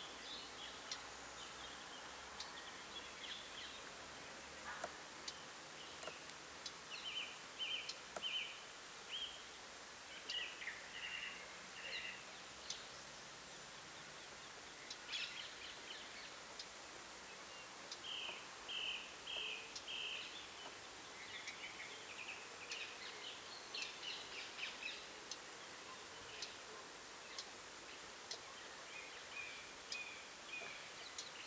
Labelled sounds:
Marsh Warbler (Acrocephalus palustris)